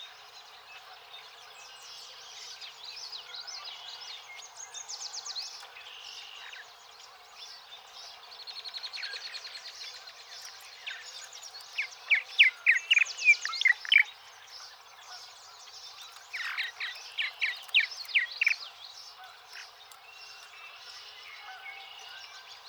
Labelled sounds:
Purple Martin (Progne subis)
- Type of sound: song